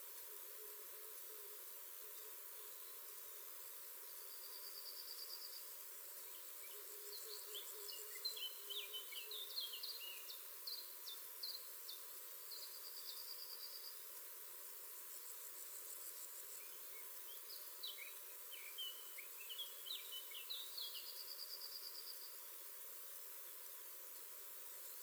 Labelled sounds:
Eurasian Blackcap (Sylvia atricapilla)
- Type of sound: song